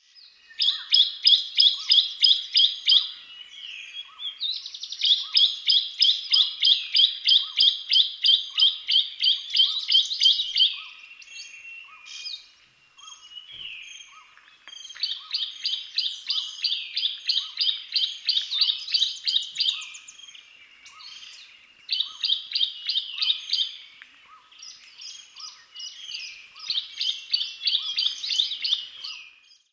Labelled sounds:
Hill Prinia (Prinia superciliaris)
- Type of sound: song
- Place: Doi Pha Hom Pok National Park, Fang, Chiang Mai, Thailand
- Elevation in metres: 1700
- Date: 2016-03-03 16:30